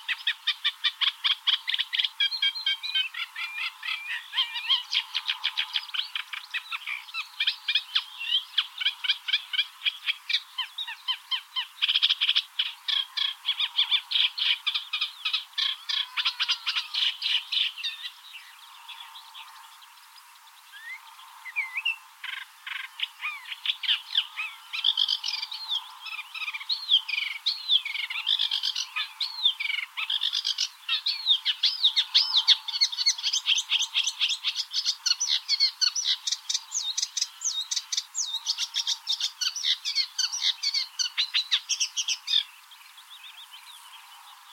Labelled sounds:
Eurasian Reed Warbler (Acrocephalus scirpaceus)
- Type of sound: song